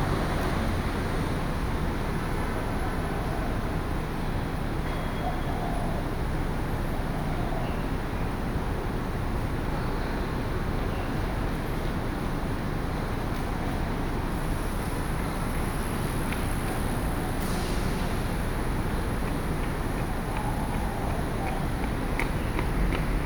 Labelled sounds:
Spotted Dove (Spilopelia chinensis)
- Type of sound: song